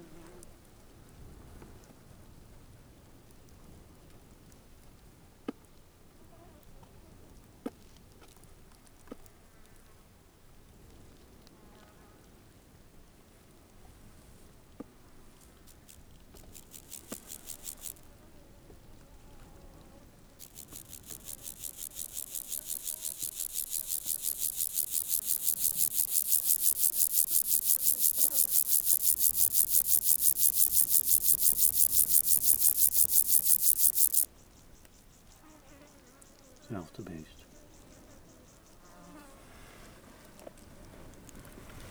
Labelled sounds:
Heath Grasshopper (Chorthippus vagans)
- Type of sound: calling song
- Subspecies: dissimilis
- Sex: male
- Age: adult
- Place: Rhodos, Mt. Ataviros, summit, 2007-06-04 loc2, Greece
- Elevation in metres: 1190
- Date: 2007-06-04 12:15